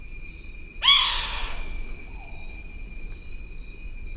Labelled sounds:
Feline Owlet-nightjar (Aegotheles insignis)
- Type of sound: call
- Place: nr German Camp, Syoubri, Arfak Mountains, Indonesia
- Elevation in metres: 2200
- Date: 2017-09-14 03:00